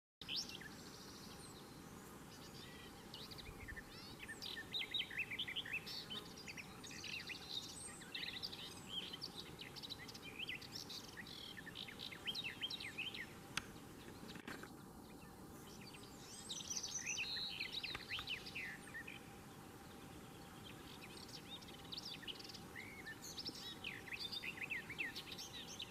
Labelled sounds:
Garden Warbler (Sylvia borin)
- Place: Tourém, Montalegre, Vila Real, Portugal
- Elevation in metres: 950
- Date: 2018-06-21 09:30